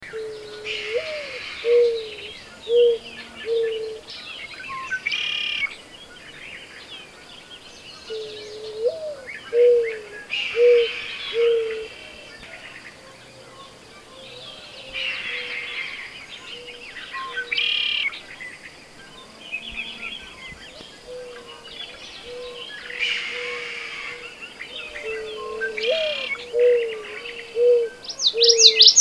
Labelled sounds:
Mourning Dove (Zenaida macroura)
- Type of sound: song
- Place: Duck Creek SWA, Logan Co., Colorado, United States
- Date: 2007-05-25 11:00